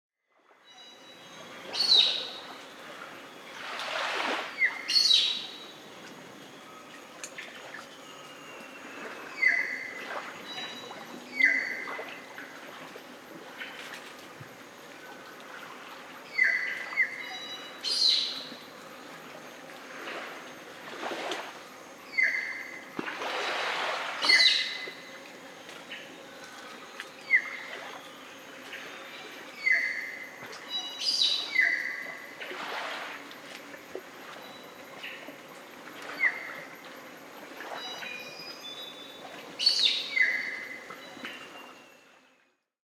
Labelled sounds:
White-bellied Cuckooshrike (Coracina papuensis)
- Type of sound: call
- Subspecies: papuensis
- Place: near Marandan Weser, Batanta, Indonesia
- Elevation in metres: 30
- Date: 2019-08-23 09:00